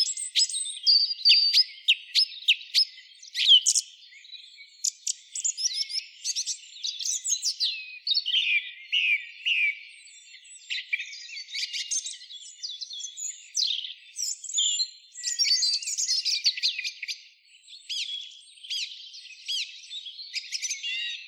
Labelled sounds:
Song Thrush (Turdus philomelos)
- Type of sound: song